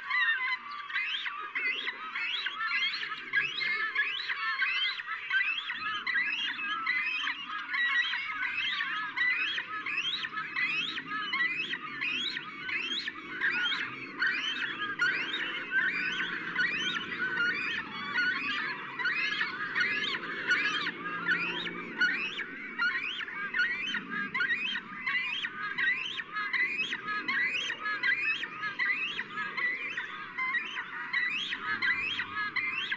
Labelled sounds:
Great Cormorant (Phalacrocorax carbo)